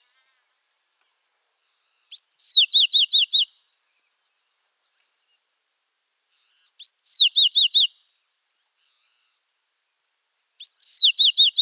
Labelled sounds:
Bewick's Wren (Thryomanes bewickii)
- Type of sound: song